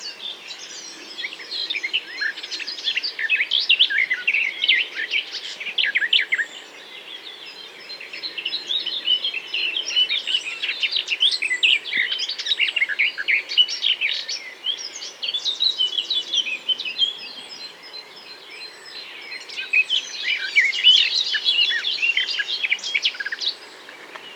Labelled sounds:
Garden Warbler (Sylvia borin)
- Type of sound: song
- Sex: male
- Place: Les Bréviaires, Yvelines, Île-de-France, France
- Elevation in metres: 170
- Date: 2018-04-28 07:00